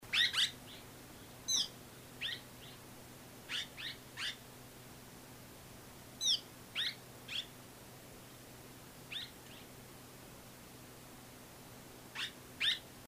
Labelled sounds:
Red-rumped Swallow (Cecropis daurica)
- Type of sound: call
- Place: Bellaguarda, Les Garrigues, Catalunya, Spain
- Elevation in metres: 650
- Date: 2009-08-09 19:34
- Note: adults near a nest